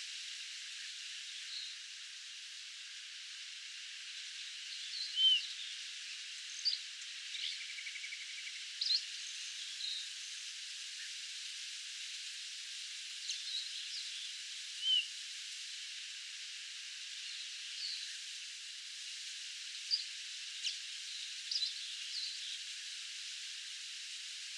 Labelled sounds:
American Dusky Flycatcher (Empidonax oberholseri)
- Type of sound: song